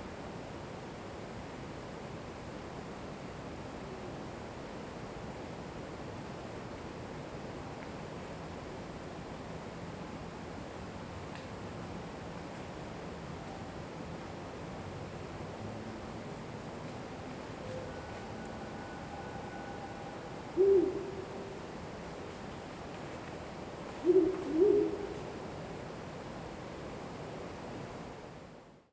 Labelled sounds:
Ural Owl (Strix uralensis)
- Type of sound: male song(compound hooting)